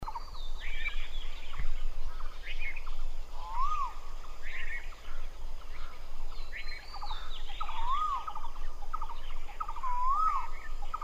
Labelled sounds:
Asian Koel (Eudynamys scolopaceus)
- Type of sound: song
- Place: Nameri National Park, Assam, India
- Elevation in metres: 100
- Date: 2011-04-24 08:00